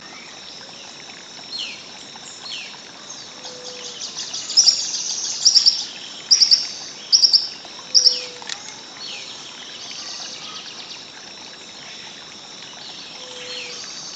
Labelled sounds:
Common Tody-Flycatcher (Todirostrum cinereum)
- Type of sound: call
- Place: Santa María, Boyacá, Colombia
- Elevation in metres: 1000
- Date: 2016-04-24 07:56